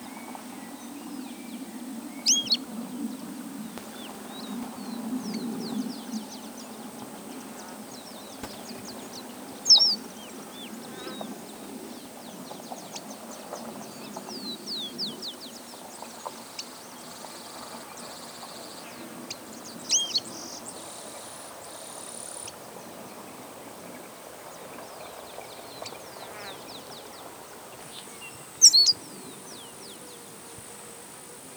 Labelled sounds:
Black-bellied Seedeater (Sporophila melanogaster)
- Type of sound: call
- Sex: male
- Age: adult
- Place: Ponte de madeira Bianco 5º (MB), São José dos Ausentes, Rio Grande do Sul, Brazil
- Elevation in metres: 1100
- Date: 2023-12-16 14:00